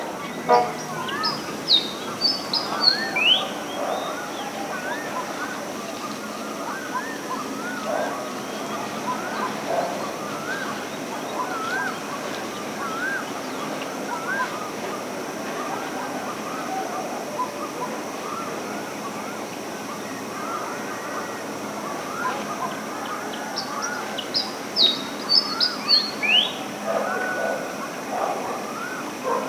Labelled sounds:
Malaysian Pied Fantail (Rhipidura javanica)
- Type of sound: song
- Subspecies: longicauda
- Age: adult
- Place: Tha Rap (near Tha Rab), Mueang Phetchaburi District, Phetchaburi, Thailand
- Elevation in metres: 10
- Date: 2024-02-25 05:00